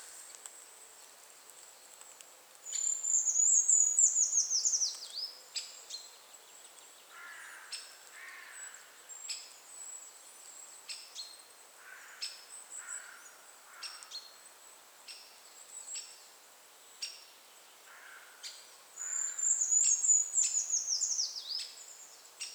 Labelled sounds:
Eurasian Treecreeper (Certhia familiaris)
- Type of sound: song
- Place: Ulvshale Skov, Møn, Denmark
- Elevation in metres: 2
- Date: 2021-04-03 07:50
- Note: High-Pass filter (1000 Hz) using Audacity